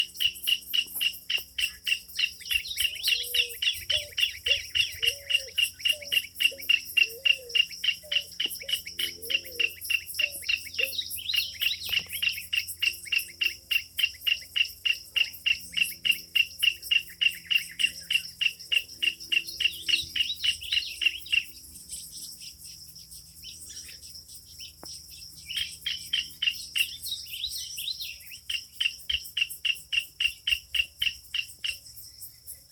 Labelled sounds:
Russet-crowned Crake (Rufirallus viridis)
- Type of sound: subsong
- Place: Jaboticabal, Jaboticabal, São Paulo, Brazil
- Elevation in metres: 600
- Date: 2018-01-18 07:28